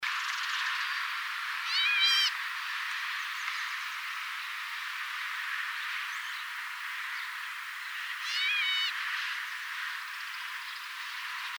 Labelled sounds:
Grey Catbird (Dumetella carolinensis)
- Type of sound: call
- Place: Paint Creek Trail--Adams to Kern, Oakland County, Michigan, United States
- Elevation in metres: 280
- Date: 2016-05-10 08:00